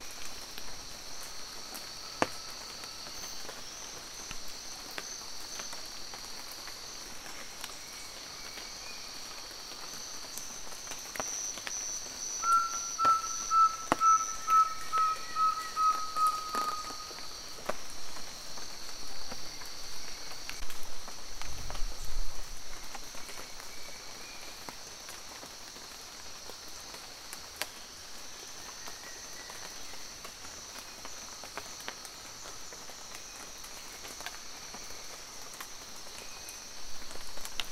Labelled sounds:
Rusty-belted Tapaculo (Liosceles thoracicus)
- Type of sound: song
- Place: Sinchichicta 1, Orellana, Ecuador
- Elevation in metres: 220
- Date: 2014-08-03 06:00